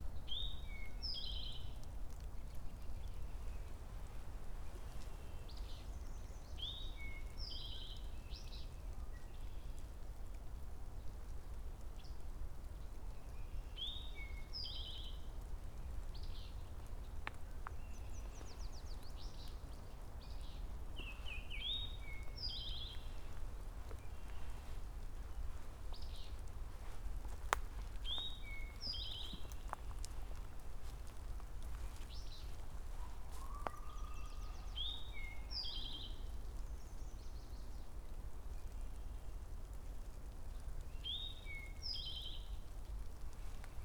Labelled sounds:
Eastern Towhee (Pipilo erythrophthalmus)
- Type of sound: song
- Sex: male
- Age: adult
- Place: Point Pelee National Park (near Wheatley), Essex County, Ontario, Canada
- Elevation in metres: 180
- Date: 2023-05-14 14:03